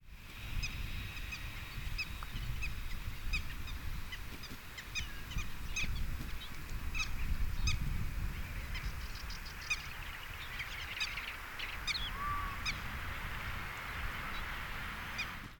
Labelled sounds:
Black-tailed Godwit (Limosa limosa)
- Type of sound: flight call
- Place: Bay of Cádiz (near Poblado de Sancti Petri), Cádiz, Andalucía, Spain
- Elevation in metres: 10
- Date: 2024-01-16 10:00